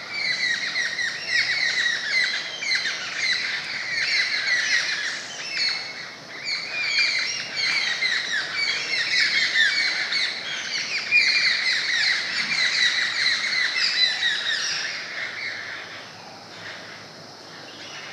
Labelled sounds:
Jungle Babbler (Argya striata)
- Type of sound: call